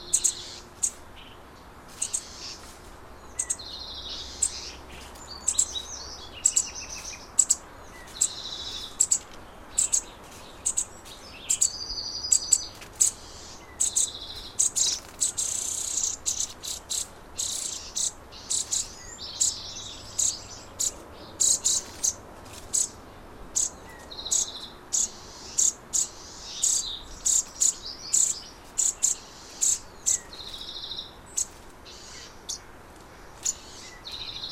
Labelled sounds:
Brown-headed Cowbird (Molothrus ater)
- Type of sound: begging call, fledgling begging calls
- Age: nestling
- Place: Swan Lake, Victoria, Vancouver Island, BC, Canada
- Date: 2012-08-05 07:49
- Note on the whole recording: fledgling BHCO fed by adult Song Sparrow Recorded on a Marantz PMD661 recorder using a Sennheiser ME66 microphone